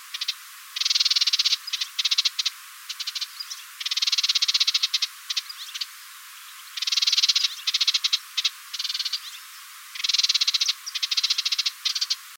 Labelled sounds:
Melodious Warbler (Hippolais polyglotta)
- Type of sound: alarm call